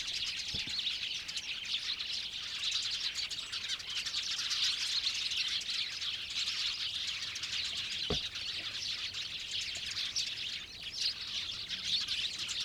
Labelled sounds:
Eurasian Tree Sparrow (Passer montanus)